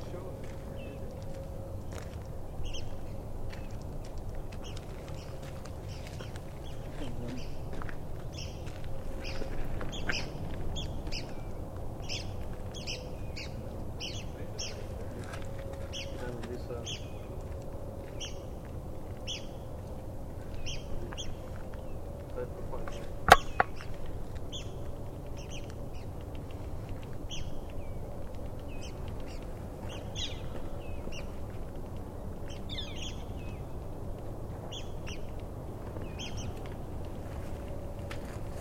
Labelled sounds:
Red-cockaded Woodpecker (Leuconotopicus borealis)
- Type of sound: call